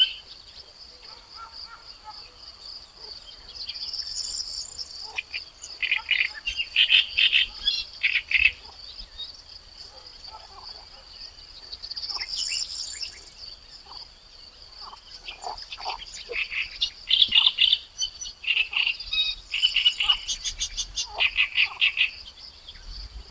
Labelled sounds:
Great Reed Warbler (Acrocephalus arundinaceus)
- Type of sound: song